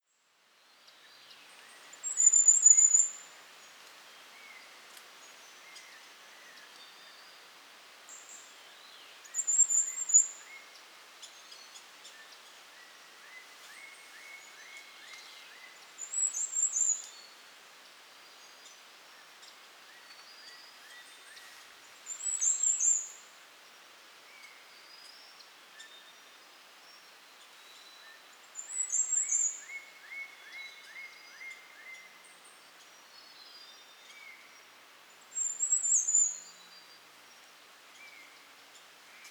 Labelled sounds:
Yellow-breasted Warbler (Phylloscopus montis)
- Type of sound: call, song
- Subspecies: montis
- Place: Mount Kinabalu power station, Sabah, Borneo, Malaysia
- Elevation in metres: 1900
- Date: 2017-12-30 07:10
- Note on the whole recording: Songs when perched interspersed with 'pip' calls when taking off to move between sites, as though grunting with effort to set it's little body into motion